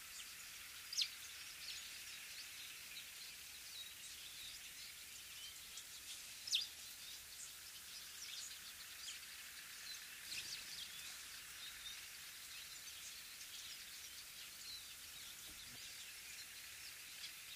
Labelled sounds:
Eurasian Tree Sparrow (Passer montanus)
- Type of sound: call